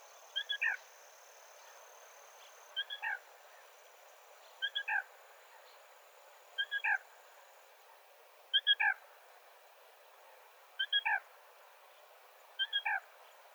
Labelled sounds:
Black Rail (Laterallus jamaicensis)
- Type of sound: song